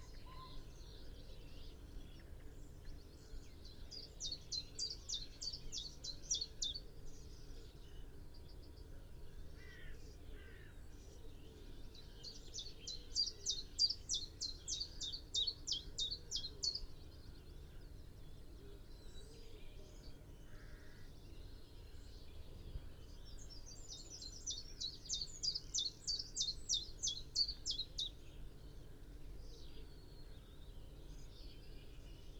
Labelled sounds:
Common Chiffchaff (Phylloscopus collybita)
- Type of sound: song